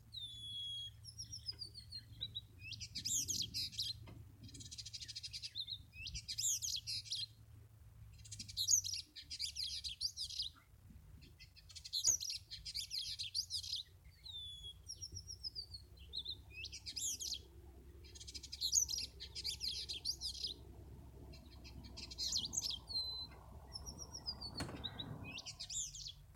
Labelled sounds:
Purple Indigobird (Vidua purpurascens)
- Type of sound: song